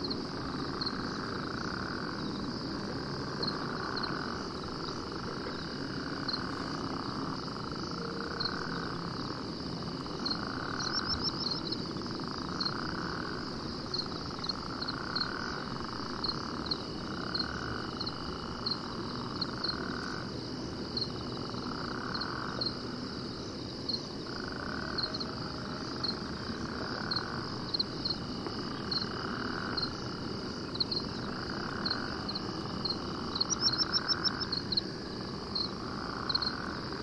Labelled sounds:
Lichtenstein's Sandgrouse (Pterocles lichtensteinii)